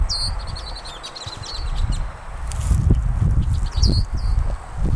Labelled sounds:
Red-winged Blackbird (Agelaius phoeniceus)
- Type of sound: flight call
- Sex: female
- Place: Sugar Land, Fort Bend County, Texas, United States
- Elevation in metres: 20
- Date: 2015-04-01 16:18
- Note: The background sounds are single note calls from male Red-winged Blackbirds